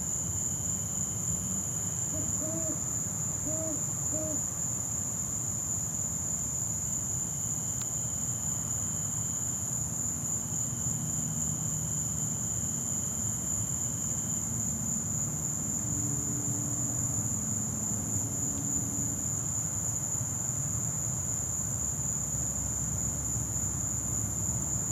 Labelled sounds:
Great Horned Owl (Bubo virginianus)
- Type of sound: song